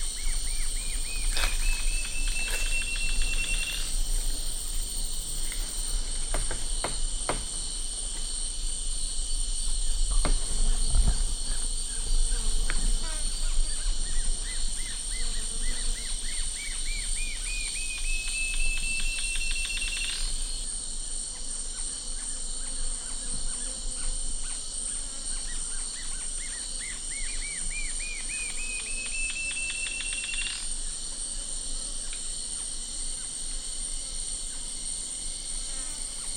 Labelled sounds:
Blue-necked Jacamar (Galbula cyanicollis)